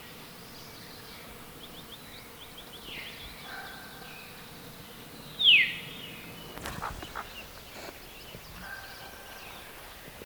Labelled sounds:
Veery (Catharus fuscescens)
- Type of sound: song